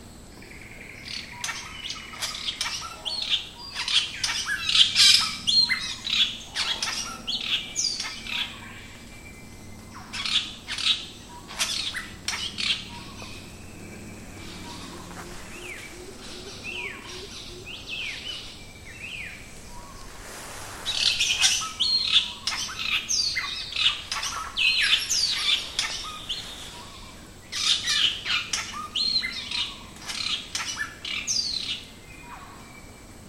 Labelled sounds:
Tooth-billed Bowerbird (Scenopoeetes dentirostris)
- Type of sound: song
- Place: Lake Eacham, Tablelands Regional, Queensland, Australia
- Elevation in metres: 750
- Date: 2020-02-28 08:00